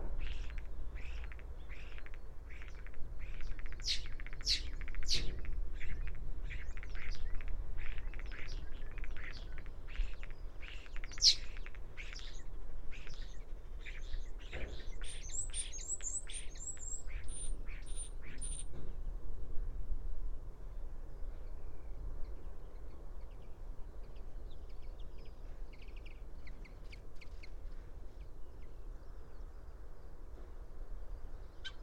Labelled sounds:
Common Starling (Sturnus vulgaris)